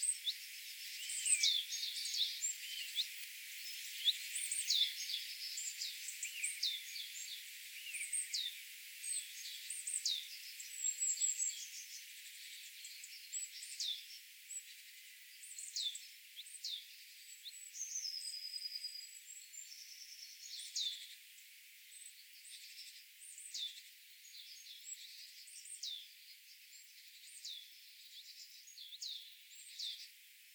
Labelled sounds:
Marsh Tit (Poecile palustris)
- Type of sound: call